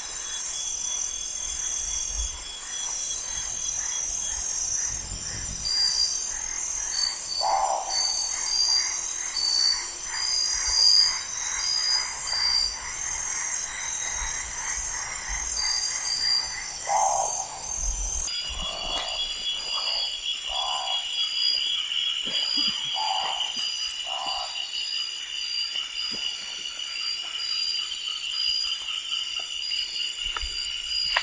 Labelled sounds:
Moluccan Scops Owl (Otus magicus)
- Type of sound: call